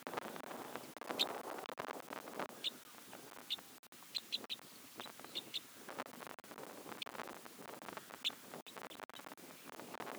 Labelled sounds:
Two-barred Crossbill (Loxia leucoptera)
- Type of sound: call, flight call
- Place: Lighthouse area, Fair Isle, Shetland Islands, Scotland, United Kingdom
- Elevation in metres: 0
- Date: 2019-08-04 13:00
- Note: High pass filter to reduce strong wind noise